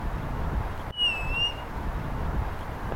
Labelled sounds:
Grey Plover (Pluvialis squatarola)
- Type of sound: call
- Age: adult
- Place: Málaga (Desembocadura del Guadalhorce), Spain
- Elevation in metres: 0
- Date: 2022-04-24 18:30